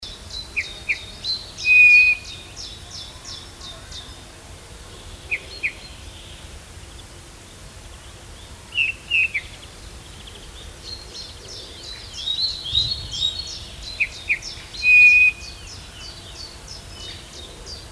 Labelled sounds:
Eurasian Bullfinch (Pyrrhula pyrrhula)
- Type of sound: song
- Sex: male
- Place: Korshavn, Denmark
- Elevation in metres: 5
- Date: 2008-05-03 16:00
- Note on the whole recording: Ref. tape B 84-107, -133